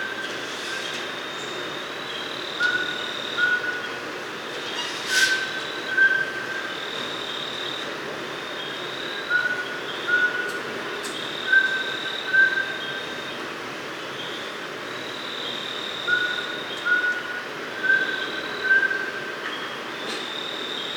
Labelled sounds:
Mountain Scops Owl (Otus spilocephalus)
- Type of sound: song